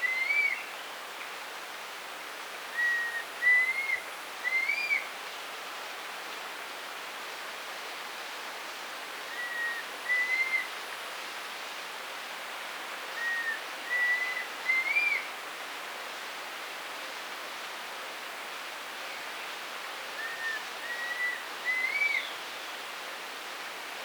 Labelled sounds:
Cinnamon Attila (Attila cinnamomeus)
- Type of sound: song